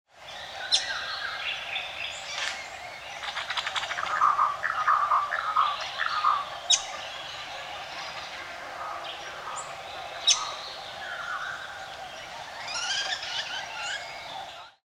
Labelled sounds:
White-crested Helmetshrike (Prionops plumatus)
- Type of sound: call
- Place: Kiang West, Lower River, Gambia
- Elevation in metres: 40
- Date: 2018-06-22 07:30